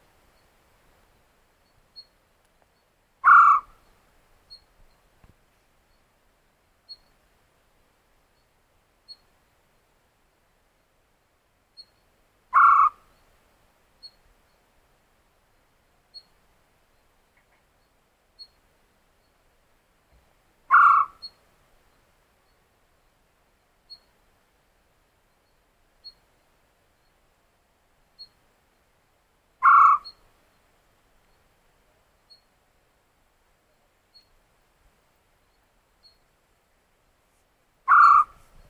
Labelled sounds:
Arabian Scops Owl (Otus pamelae)
- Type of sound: song